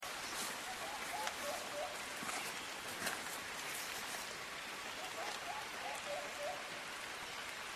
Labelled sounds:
Gabon Coucal (Centropus anselli)
- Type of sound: song, duetting
- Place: Quitende, Quitexe, Uíge Province, Angola
- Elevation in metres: 650
- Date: 2019-09-24 08:00